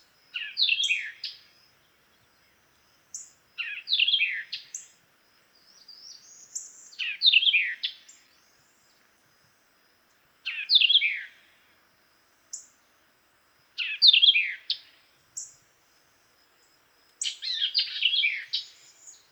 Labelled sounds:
White-eyed Vireo (Vireo griseus)
- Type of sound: song